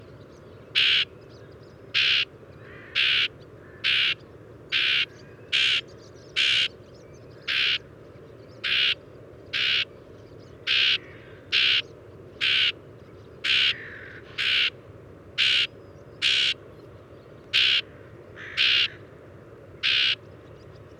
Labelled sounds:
Common Whitethroat (Curruca communis)
- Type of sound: alarm call
- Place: Rødbyhavn, Denmark
- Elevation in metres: 0
- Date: 2009-08-05 05:40